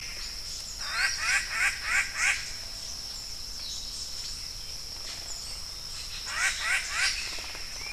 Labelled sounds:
Yellow-billed Cacique (Amblycercus holosericeus)
- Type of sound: call
- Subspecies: holosericeus
- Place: Uxpanapa road, Vera Cruz, Mexico
- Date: 2001-03-18 07:30
- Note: ID certainty 100%. (Archiv. tape 124 side A track 13 seq. A)